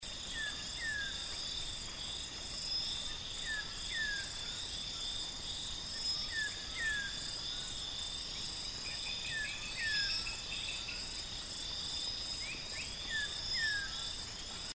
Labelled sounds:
Olive Long-tailed Cuckoo (Cercococcyx olivinus)
- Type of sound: call
- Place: Plateaux, Haut-Ogooue, Gabon
- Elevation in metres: 650
- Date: 2018-09-29 07:00
- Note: Any idea what species makes the three-note call in the foreground?